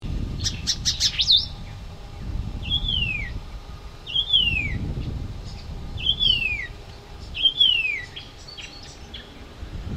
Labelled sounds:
White-eared Monarch (Carterornis leucotis)
- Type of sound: intruder alarm
- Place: Dayboro, SE Qld, Australia
- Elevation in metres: 60
- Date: 2008-08-17
- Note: Although this species is supposed to be monotypic the southern call is very different to that on Cape York Peninsula